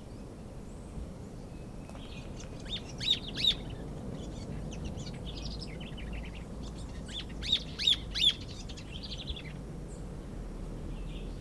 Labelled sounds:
Orange-eyed Thornbird (Phacellodomus erythrophthalmus)
- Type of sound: Song